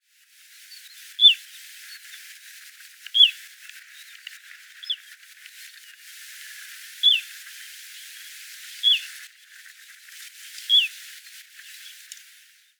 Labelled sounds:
Little Ringed Plover (Charadrius dubius)
- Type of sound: flight call
- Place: Sapal da Aldeia Nova, Vila Real de Santo António, Faro District, Portugal
- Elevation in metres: 0
- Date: 2022-06-18 09:29